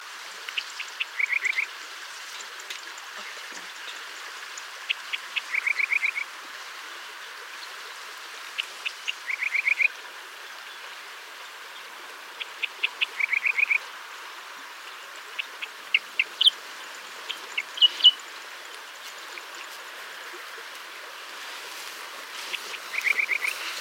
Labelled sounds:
African Yellow Warbler (Iduna natalensis)
- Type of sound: song
- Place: Igumbilo Ranch, Makete, Njombe, Mbeya Region, Tanzania
- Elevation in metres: 2600
- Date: 2018-12-26 06:30